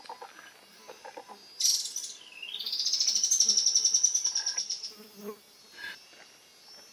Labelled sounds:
Striped Woodcreeper (Xiphorhynchus obsoletus)
- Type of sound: song
- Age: adult
- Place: Sinop, Mato Grosso, Rio azul, Brazil
- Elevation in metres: 320
- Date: 2022-09-23 15:46
- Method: in the hand